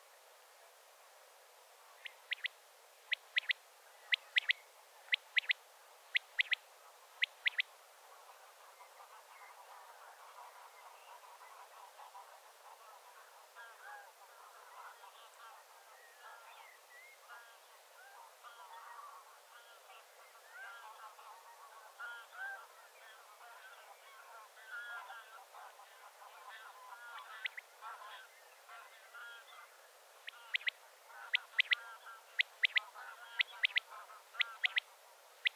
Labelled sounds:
Common Quail (Coturnix coturnix)
- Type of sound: song